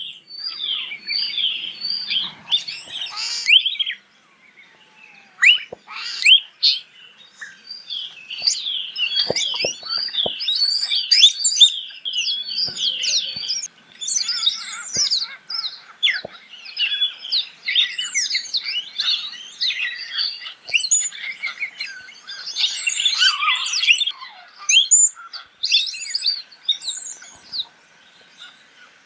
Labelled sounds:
Wattled Starling (Creatophora cinerea)
- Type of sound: call
- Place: Klerksdorp, Southern DC, North West, South Africa
- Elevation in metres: 1400
- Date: 2018-12-05 07:00